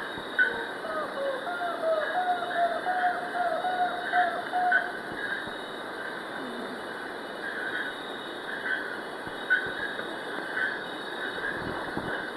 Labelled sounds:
Guadalcanal Owl (Athene granti)
- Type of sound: song